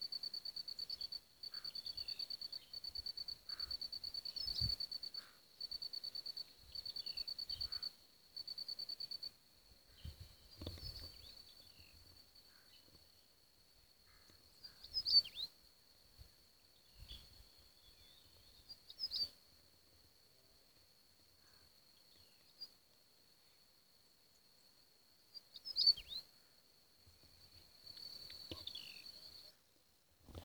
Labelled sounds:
Wedge-tailed Grass Finch (Emberizoides herbicola)
- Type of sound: song